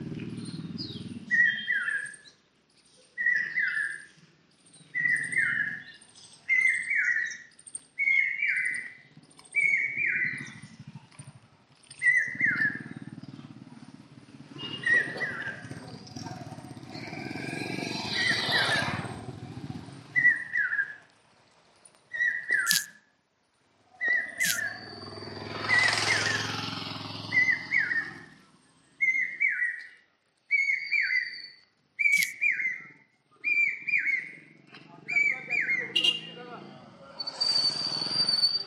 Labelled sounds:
Common Hawk-Cuckoo (Hierococcyx varius)